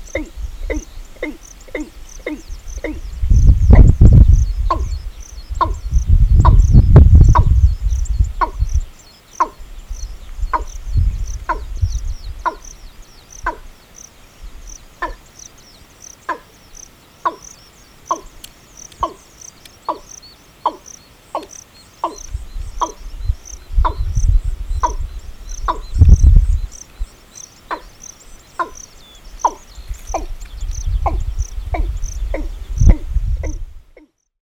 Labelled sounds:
Watercock (Gallicrex cinerea)
- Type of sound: song